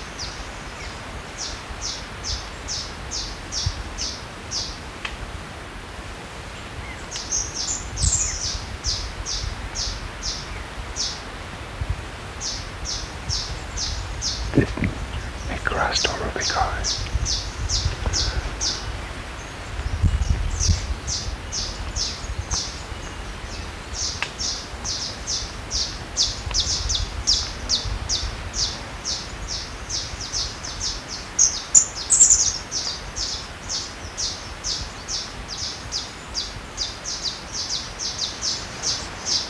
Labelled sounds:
Roraiman Flycatcher (Myiophobus roraimae)
- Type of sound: song